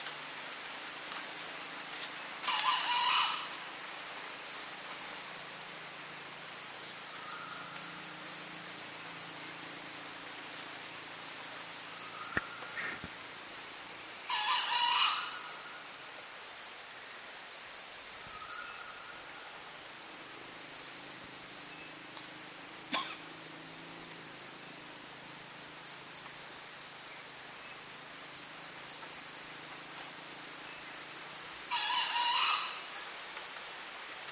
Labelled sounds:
Green Junglefowl (Gallus varius)
- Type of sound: song